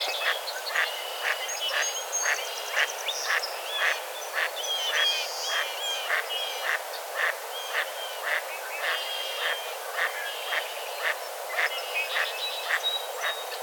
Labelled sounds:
Mallard (Anas platyrhynchos)
- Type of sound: call
- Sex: female
- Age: adult
- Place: Ernest Oros Nature Preserve, Avenel, New Jersey, United States
- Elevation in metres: 0
- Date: 2020-03-14 07:30
- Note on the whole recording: Fresh Water Pond